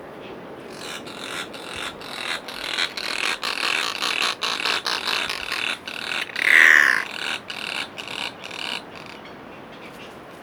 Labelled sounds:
Brown Noddy (Anous stolidus)
- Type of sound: call, duet
- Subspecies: pileatus
- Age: adult
- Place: Cousin Island Special Reserve, Seychelles
- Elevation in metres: 20
- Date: 2022-03-08 13:30